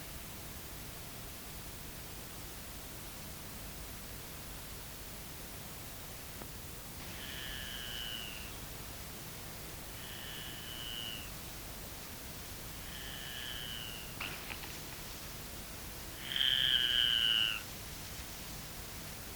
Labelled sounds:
Ocellated Crake (Micropygia schomburgkii)
- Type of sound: song